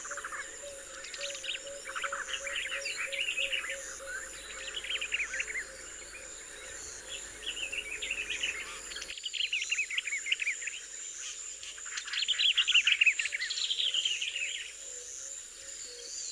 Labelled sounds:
Whistling Cisticola (Cisticola lateralis)
- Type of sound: song